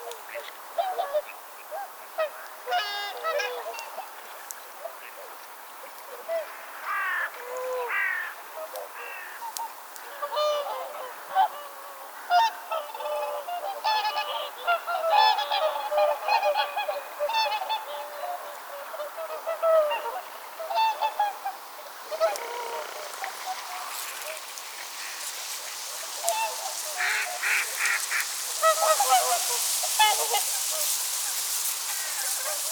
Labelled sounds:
Whooper Swan (Cygnus cygnus)